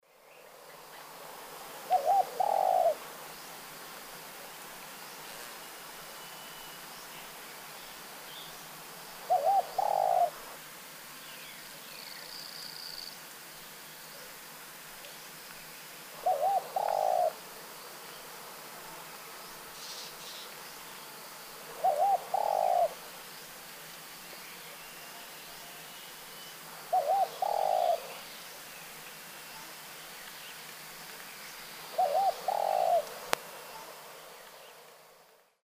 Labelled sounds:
Spotted Dove (Spilopelia chinensis)
- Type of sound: song
- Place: Dau Tieng Lake (South Shore), Vietnam
- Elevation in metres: 50
- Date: 2008-10-13 08:00